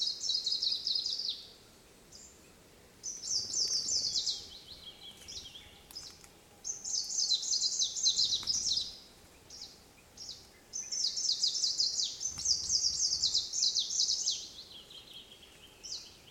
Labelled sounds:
Greenish Warbler (Phylloscopus trochiloides)
- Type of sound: song